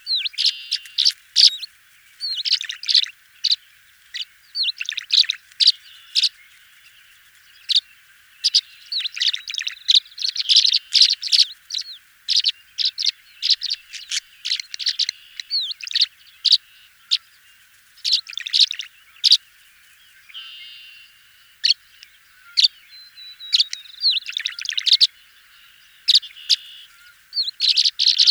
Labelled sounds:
Tree Swallow (Tachycineta bicolor)
- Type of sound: song